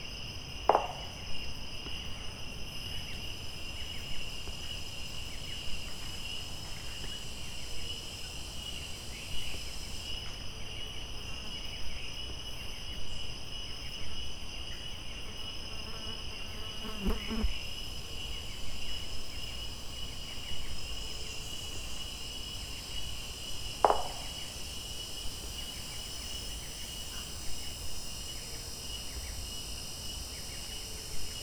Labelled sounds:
Robust Woodpecker (Campephilus robustus)
- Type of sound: drumming
- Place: Parque Nacional Iguazu: Sendero Macuco, Argentina
- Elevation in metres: 190
- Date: 2022-12-07 08:20